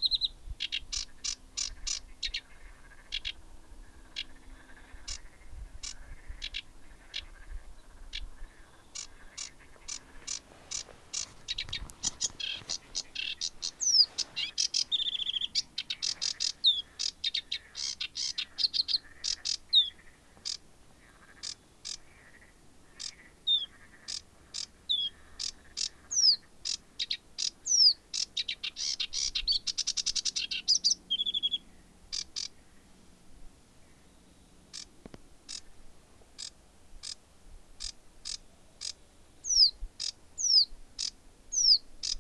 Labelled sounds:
Sedge Warbler (Acrocephalus schoenobaenus)